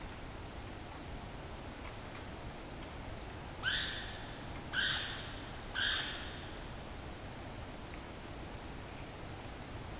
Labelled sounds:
Australian Owlet-nightjar (Aegotheles cristatus)
- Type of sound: call
- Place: Deep Creek, District Council of Yankalilla, South Australia, Australia
- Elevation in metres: 120
- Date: 2019-06-06 02:30